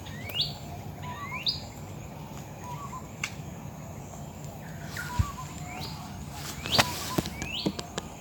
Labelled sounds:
Broad-billed Flycatcher (Myiagra ruficollis)
- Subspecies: mimikae
- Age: adult
- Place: Charles Darwin University, Darwin Municipality, Northern Territory, Australia
- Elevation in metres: 10
- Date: 2021-04-26 08:26